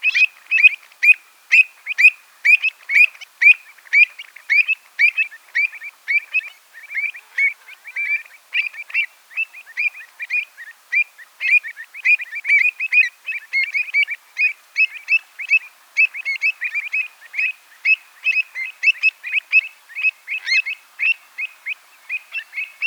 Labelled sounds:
Pied Avocet (Recurvirostra avosetta)